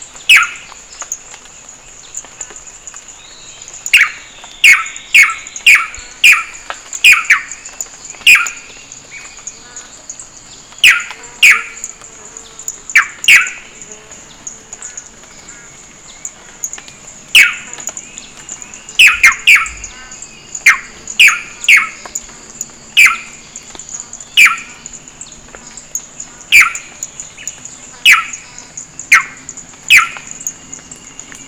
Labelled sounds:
Blue Manakin (Chiroxiphia caudata)
- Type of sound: call